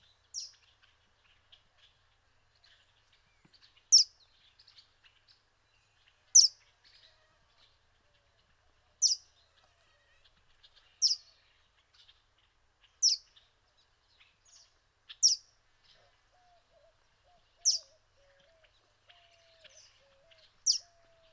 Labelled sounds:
Verdin (Auriparus flaviceps)
- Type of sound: call
- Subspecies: flaviceps
- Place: Paredones, Ahome, Sinaloa, Mexico
- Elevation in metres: 0
- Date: 2020-07-03 09:30